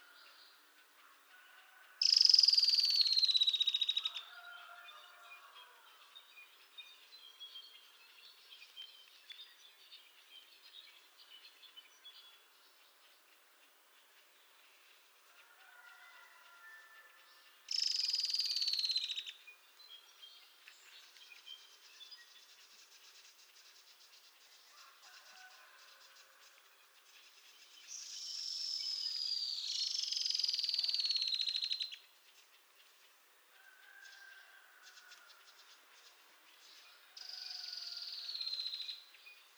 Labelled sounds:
White-striped Woodcreeper (Lepidocolaptes leucogaster)
- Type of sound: song